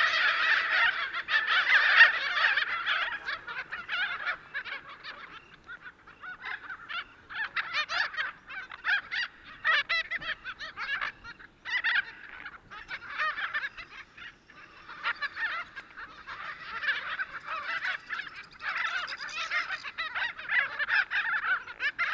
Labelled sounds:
Maroon-fronted Parrot (Rhynchopsitta terrisi)
- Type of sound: call